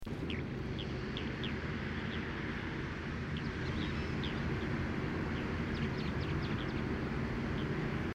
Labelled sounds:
Eurasian Skylark (Alauda arvensis)
- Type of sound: flight call
- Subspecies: pekinensis
- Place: Dubai, Dubai, United Arab Emirates
- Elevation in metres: 0
- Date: 2022-02-01 09:30